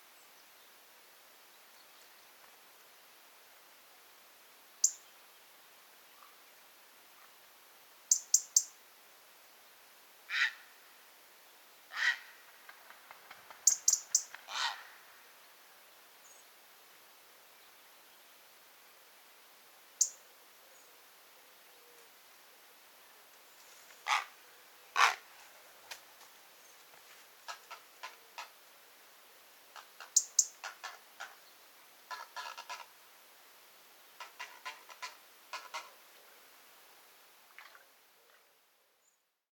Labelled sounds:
European Robin (Erithacus rubecula)
- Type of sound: call